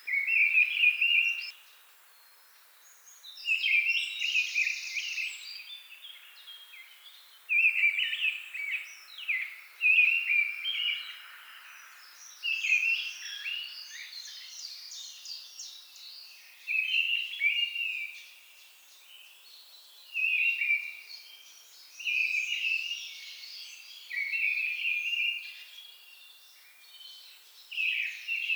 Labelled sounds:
Mistle Thrush (Turdus viscivorus)